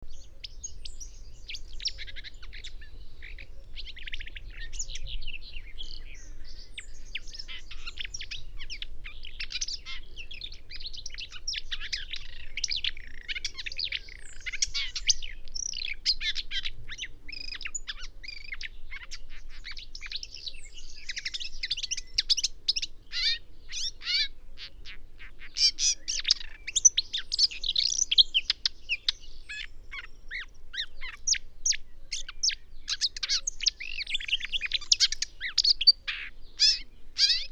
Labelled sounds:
Marsh Warbler (Acrocephalus palustris)
- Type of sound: song
- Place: Kakheti, Georgia
- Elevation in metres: 750
- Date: 2009-05-24 08:30